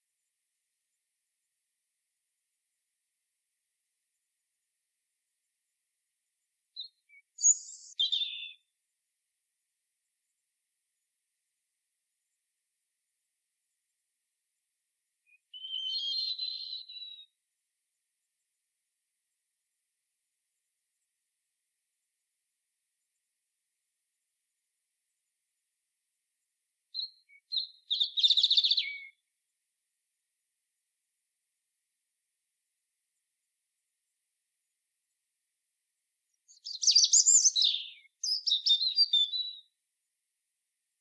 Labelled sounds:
European Robin (Erithacus rubecula)
- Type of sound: song